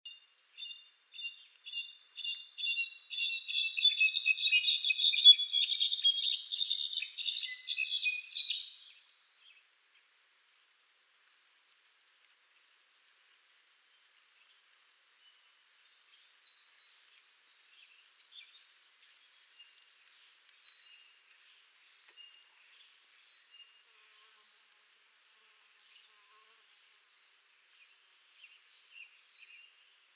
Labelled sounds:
Brown-backed Solitaire (Myadestes occidentalis)
- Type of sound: song
- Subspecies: oberholseri
- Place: Campamento El Triunfo, Chiapas, Mexico
- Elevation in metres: 2000
- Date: 2015-03-24 10:20
- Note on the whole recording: not seen; interval shortened at 1:01; a couple of sets of tentative notes that did not become songs after 1:01 and just before end